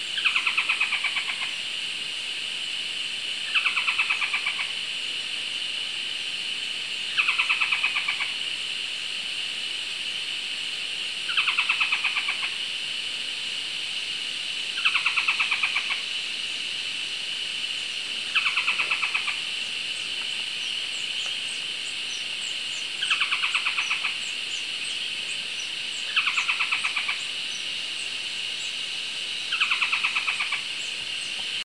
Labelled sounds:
Chiriqui Foliage-gleaner (Automolus exsertus)
- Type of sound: song